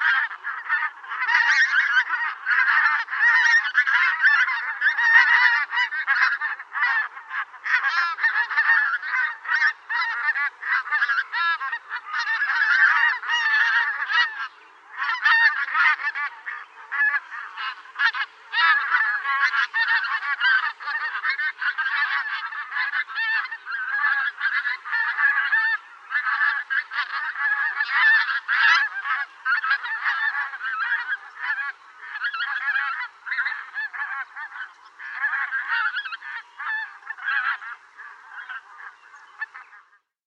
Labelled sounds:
Pink-footed Goose (Anser brachyrhynchus)
- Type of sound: call